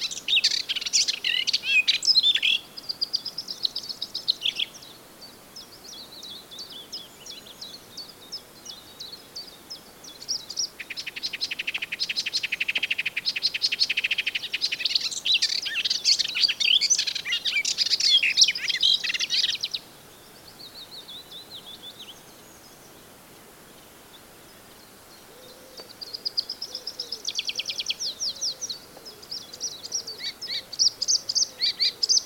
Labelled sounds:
Melodious Warbler (Hippolais polyglotta)
- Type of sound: song